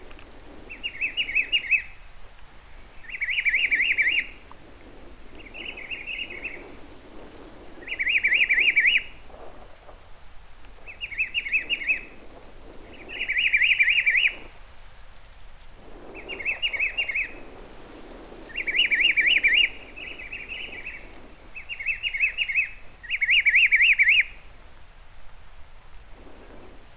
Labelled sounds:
Rufous-browed Peppershrike (Cyclarhis gujanensis)
- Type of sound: song
- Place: Mostardas area, Rio Grande do Sul, Brazil
- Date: 2005-08-03 10:00
- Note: ID certainty 90%. (Archiv. tape 379 side B track 37 seq. A)